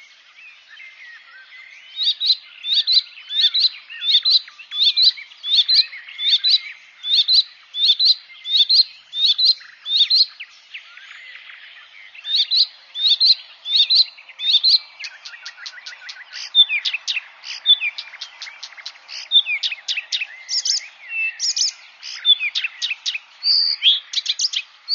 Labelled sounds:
Blyth's Reed Warbler (Acrocephalus dumetorum)